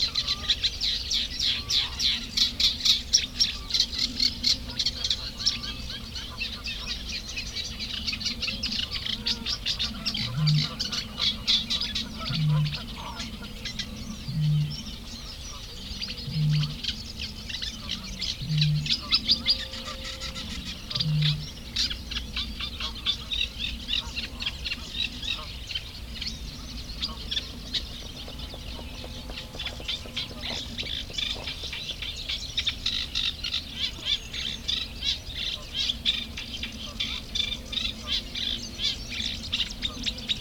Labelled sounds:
Eurasian Reed Warbler (Acrocephalus scirpaceus)
- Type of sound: song